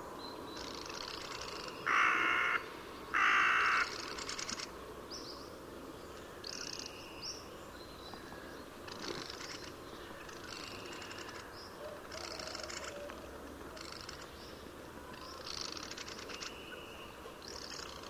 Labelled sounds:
Mistle Thrush (Turdus viscivorus)
- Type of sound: call